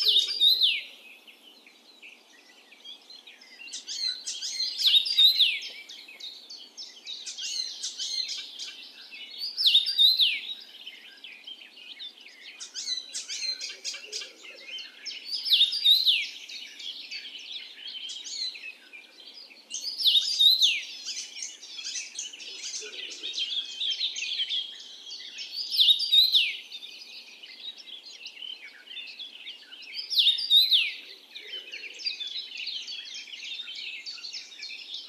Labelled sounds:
Common Rosefinch (Carpodacus erythrinus)
- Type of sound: song